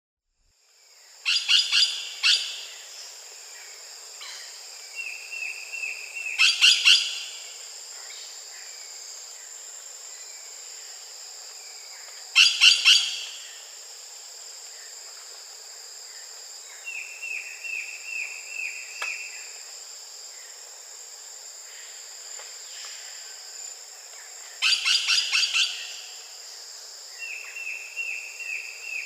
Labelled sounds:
Dusky Parrot (Pionus fuscus)
- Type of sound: call
- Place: Montagne de fer - Mana, French Guiana
- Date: 2010-05-02 08:27